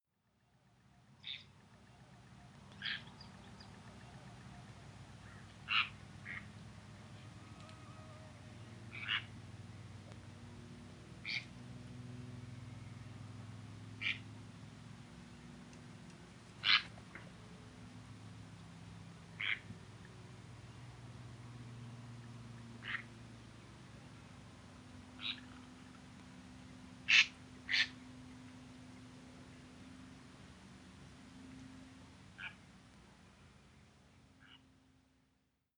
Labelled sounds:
Purple Heron (Ardea purpurea)
- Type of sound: flight call
- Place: Área Metropolitana de Sevilla (near Isla Mayor), Sevilla, Andalucía, Spain
- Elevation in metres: 0
- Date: 2018-08-07 07:40